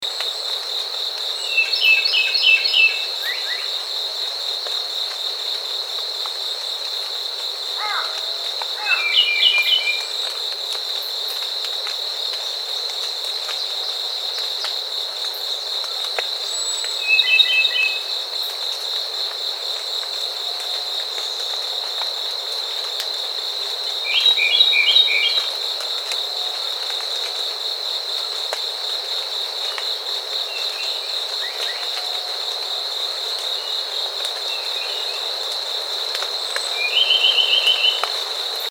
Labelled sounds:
Ryukyu Robin (Larvivora komadori)
- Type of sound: song
- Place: Yuwandake area, Amami Island, Japan
- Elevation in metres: 550
- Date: 2013-06-16 06:05
- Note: Same bird as XC156010